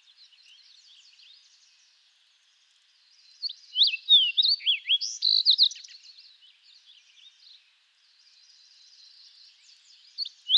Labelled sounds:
Slate-colored Fox Sparrow (Passerella schistacea)